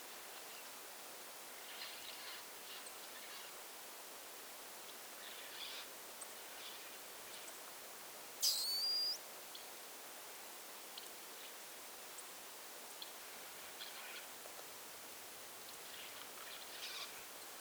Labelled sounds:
Crag Chilia (Ochetorhynchus melanurus)
- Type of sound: call